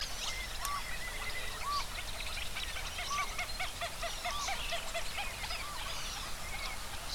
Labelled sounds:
Common Gallinule (Gallinula galeata)